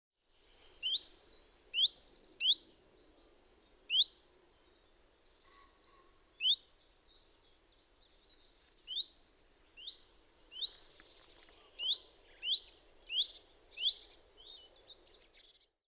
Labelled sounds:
Common Chiffchaff (Phylloscopus collybita)
- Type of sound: call
- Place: Hoegaarden, Vlaams-Brabant, Vlaanderen, Belgium
- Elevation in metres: 100
- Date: 2021-04-09 10:00